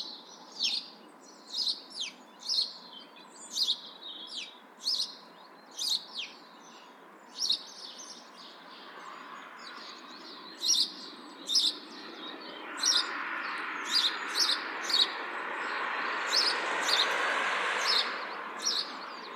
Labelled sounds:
House Sparrow (Passer domesticus)
- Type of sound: call